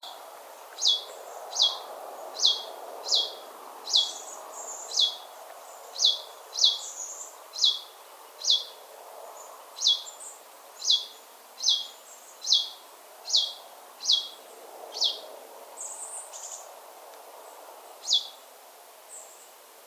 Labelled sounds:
Hutton's Vireo (Vireo huttoni)
- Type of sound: song
- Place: Raccoon Pt Rd, Orcas Island, San Juan County, Washington, United States
- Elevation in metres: 100
- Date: 2020-08-11 08:00